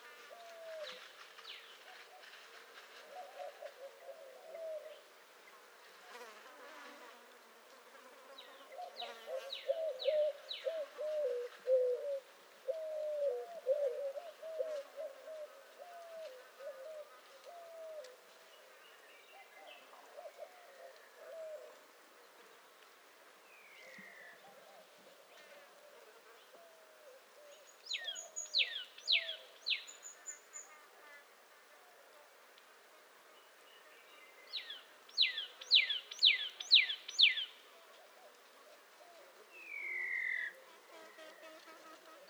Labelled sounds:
Montezuma Quail (Cyrtonyx montezumae)
- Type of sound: duet